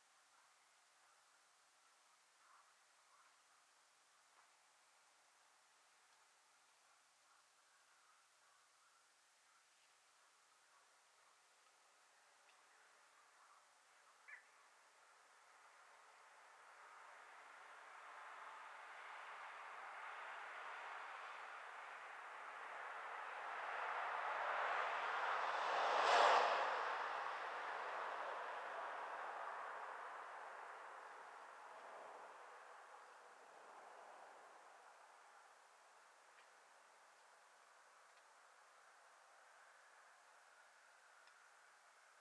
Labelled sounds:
Little Bittern (Ixobrychus minutus)
- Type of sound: nocturnal flight call